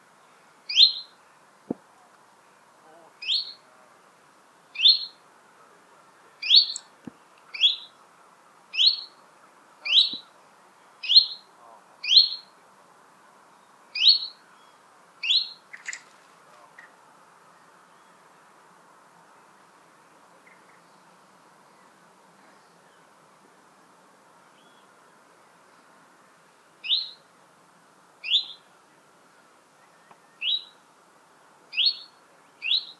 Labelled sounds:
Common Chiffchaff (Phylloscopus collybita)
- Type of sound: call
- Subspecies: collybita
- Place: Knott End-on-Sea, Fylde, Lancashire, England, United Kingdom
- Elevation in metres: 0
- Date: 2017-01-19 09:30
- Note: Recorded using a Sony PCM-M10 digital audio recorder with a Sennheiser ME66 microphone. Edited using Audacity; normalised, noise removal and high pass filter